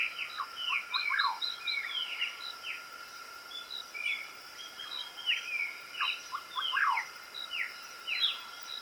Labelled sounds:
Rufous Nightjar (Antrostomus rufus)
- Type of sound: song
- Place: Pousada do Parque, Chapada dos Guimares, Mato Grosso, Brazil
- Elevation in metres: 700
- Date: 2019-09-28 05:30